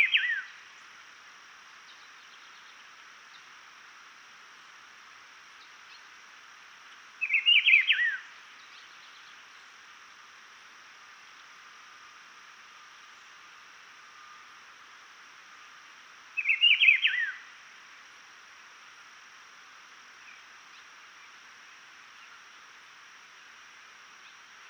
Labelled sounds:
Rufous-browed Peppershrike (Cyclarhis gujanensis)
- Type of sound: call